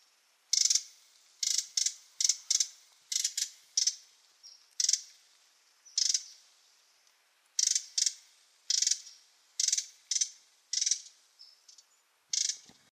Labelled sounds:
Sinaloa Wren (Thryophilus sinaloa)
- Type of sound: call